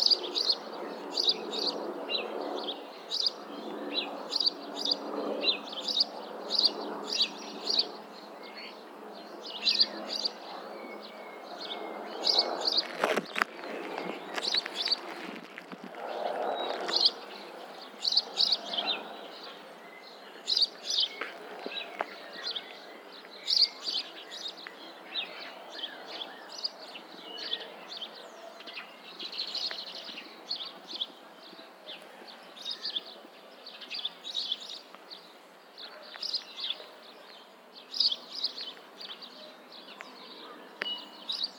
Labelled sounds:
House Sparrow (Passer domesticus)
- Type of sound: song